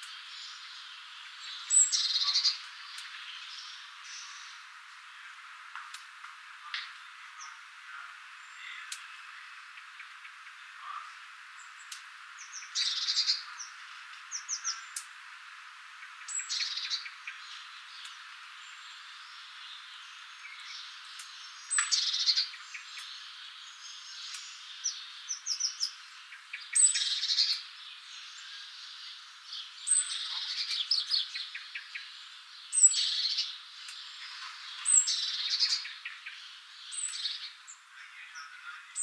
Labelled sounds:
Eurasian Blue Tit (Cyanistes caeruleus)
- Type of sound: 'alarm angry'